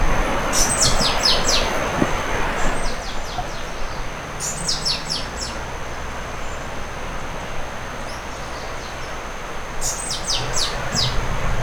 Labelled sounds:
Black-faced Grosbeak (Caryothraustes poliogaster)
- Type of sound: song
- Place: Río Mulaba, Santa Fe, Provincia de Veraguas, Panama
- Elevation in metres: 340
- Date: 2019-02-21 10:31
- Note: The sound of Rio Mulaba is in the background